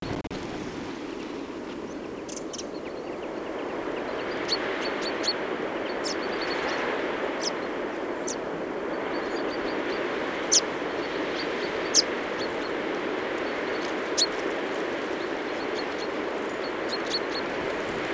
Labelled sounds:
Eurasian Wren (Troglodytes troglodytes)
- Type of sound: call, outburst
- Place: Armorique Natural Regional Park (near Ouessant), Finistère, Bretagne, France
- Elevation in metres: 30
- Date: 2018-10-31 09:00